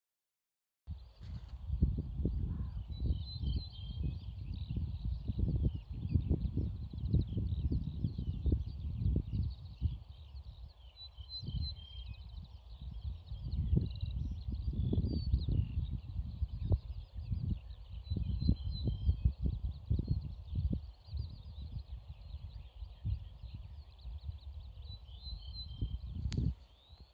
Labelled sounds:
Ortolan Bunting (Emberiza hortulana)
- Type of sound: song
- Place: Öndesta, Eknköping municipality, Sweden
- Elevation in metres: 30
- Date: 2018-06-01 08:00
- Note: Abberrant song for being Sweden. Song type reminiscent of Polish birds at xenocanto. The area is the only remaining stronghold for ortolan bunting in Uppland county with around 15 birds annually